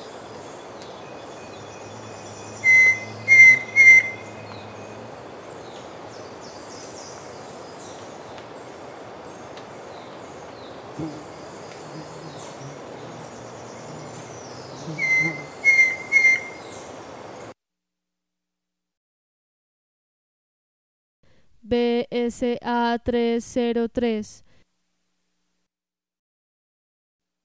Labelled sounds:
White-bellied Antpitta (Grallaria hypoleuca)